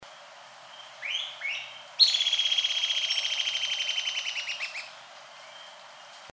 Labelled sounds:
Ceara Woodcreeper (Xiphorhynchus atlanticus)
- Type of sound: song
- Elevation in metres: 130
- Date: 2020-10-17 09:30